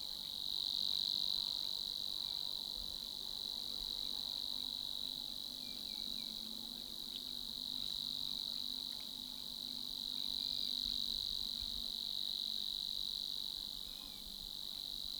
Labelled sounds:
Savi's Warbler (Locustella luscinioides)
- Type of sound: song